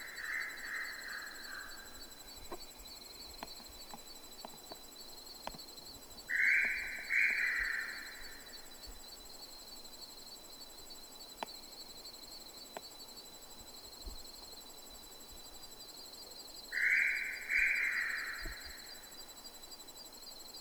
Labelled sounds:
Tataupa Tinamou (Crypturellus tataupa)